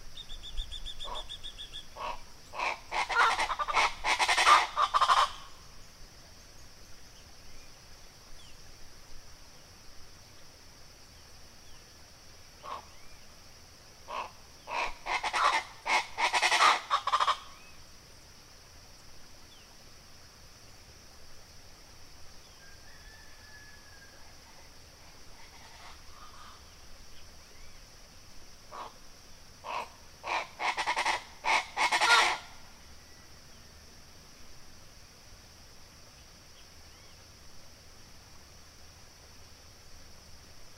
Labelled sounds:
Colombian Chachalaca (Ortalis columbiana)
- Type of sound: song